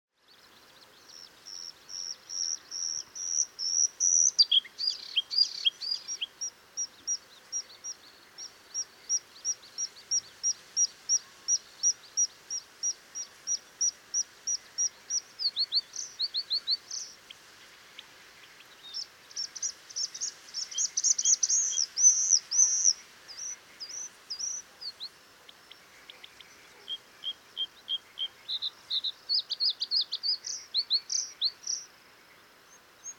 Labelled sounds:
Bluethroat (Luscinia svecica)
- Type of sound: song
- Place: Mechelen, Antwerp, Flanders, Belgium
- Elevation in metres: 0
- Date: 2020-05-22 22:00